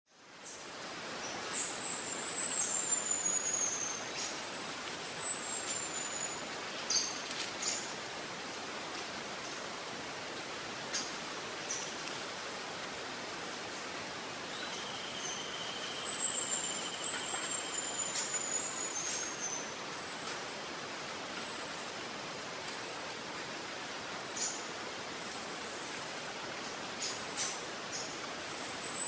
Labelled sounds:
Golden-eyed Flowerpiercer (Diglossa glauca)
- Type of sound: call, song
- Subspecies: tyrianthina
- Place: Bosque Protector Colonso, Tena, Napo, Ecuador
- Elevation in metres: 1100
- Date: 2011-12-10 09:00